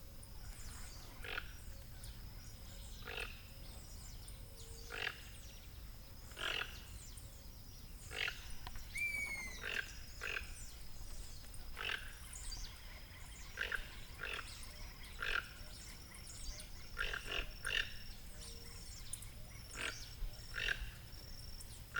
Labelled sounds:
Toco Toucan (Ramphastos toco)
- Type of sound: song
- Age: adult
- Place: Reserva do Setor Sítio de Recreio Caraíbas-Goiânia, Goiás, Brazil
- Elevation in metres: 750
- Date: 2023-01-30 7:56
- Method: in the hand